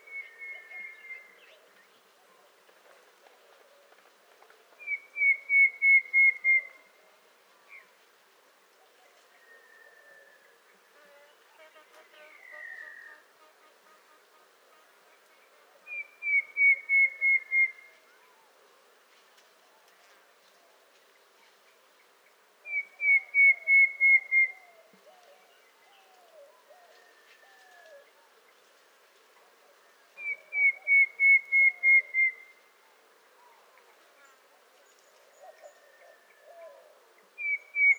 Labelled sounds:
Montezuma Quail (Cyrtonyx montezumae)
- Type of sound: duet